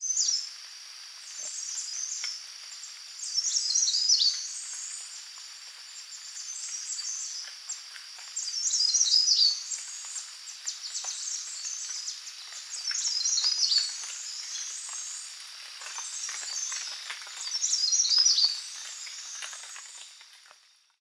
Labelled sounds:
Island Leaf Warbler (Phylloscopus poliocephalus)
- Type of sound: song
- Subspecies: everetti
- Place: Wamlana Logging Road, Buru, Indonesia
- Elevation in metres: 950
- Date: 2017-05-27 11:00